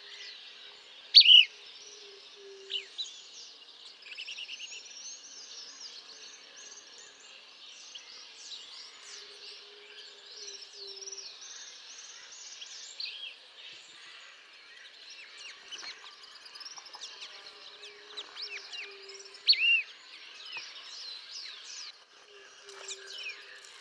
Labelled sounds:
Small-billed Elaenia (Elaenia parvirostris)